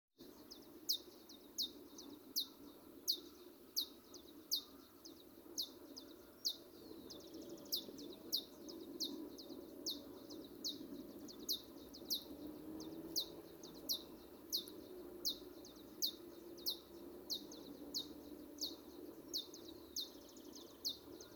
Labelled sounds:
Rufous-collared Sparrow (Zonotrichia capensis)
- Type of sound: song
- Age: adult
- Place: Madrid, Cundinamarca, Colombia
- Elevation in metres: 2500
- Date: 2019-11-24 05:30
- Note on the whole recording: An individual was seen on a live fence of Eugenia myrtiloides around a residencial place in a peri-urban site. The fog covered the whole place. Many other individuals of the same species were heared in this site